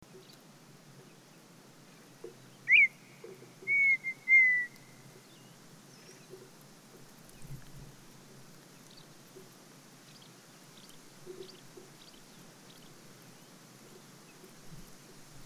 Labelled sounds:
Red-winged Tinamou (Rhynchotus rufescens)
- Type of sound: song
- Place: Cedro - Santa Cruz Cabrália, Bahia, Brazil
- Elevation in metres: 170
- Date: 2014-09-23 07:00
- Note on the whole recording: FCF01320 - Fonoteca Casa da Floresta